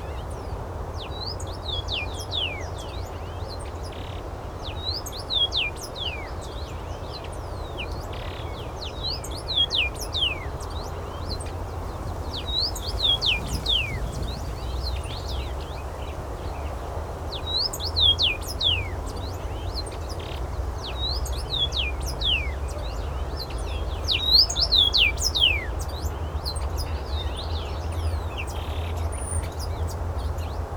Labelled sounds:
Common Rosefinch (Carpodacus erythrinus)
- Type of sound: song